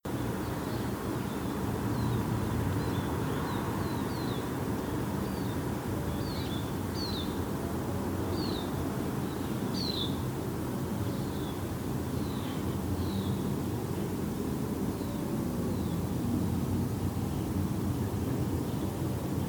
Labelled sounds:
Eurasian Siskin (Spinus spinus)
- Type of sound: call, flight call
- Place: Abrantes NFC1, Portugal
- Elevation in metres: 160
- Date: 2018-11-01 08:00